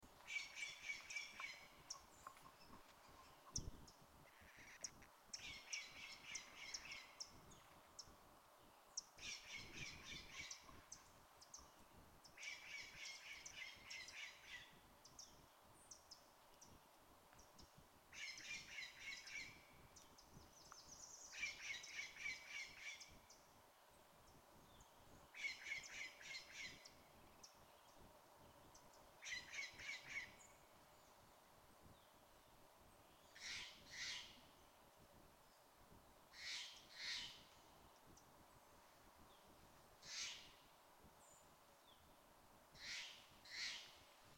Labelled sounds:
Steller's Jay (Cyanocitta stelleri)
- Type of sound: call
- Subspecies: azteca
- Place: Sendero NE del Restaurante "El Paso del Venado", Mexico
- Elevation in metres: 3000
- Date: 2021-11-10 10:00